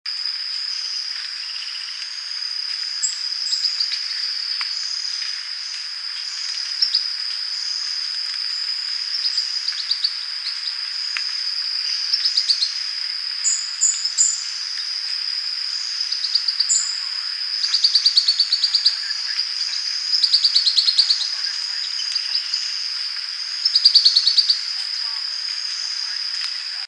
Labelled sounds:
Blue-headed Sunbird (Cyanomitra alinae)
- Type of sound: call, song
- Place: Buhoma2, Bwindi Impenetrable Forest, Uganda
- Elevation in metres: 1500
- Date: 2012-09-06 10:00
- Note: Series of calls and sub song